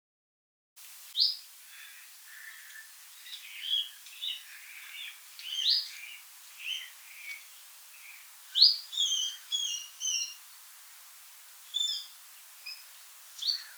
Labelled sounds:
Water Rail (Rallus aquaticus)
- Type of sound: call
- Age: adult
- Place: Zellsee S, Weilheim-Schongau (near Wessobrunn), Oberbayern, Bayern, Germany
- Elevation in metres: 600
- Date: 2019-10-18 10:31
- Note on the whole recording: not aberrant , but remarkable special sounds